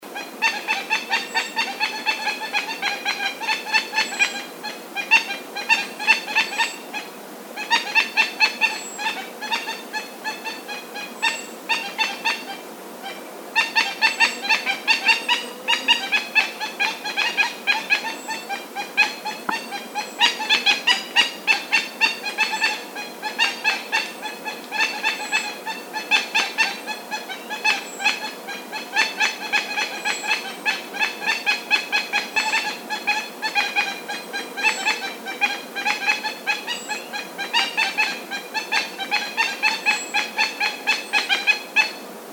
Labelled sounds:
Grey-breasted Mountain Toucan (Andigena hypoglauca)
- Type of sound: call
- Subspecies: hypoglauca
- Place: Cerro Mongus, Carchi, Ecuador
- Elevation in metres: 3300
- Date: 2007-05-27 13:49
- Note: Agitated calls from a pair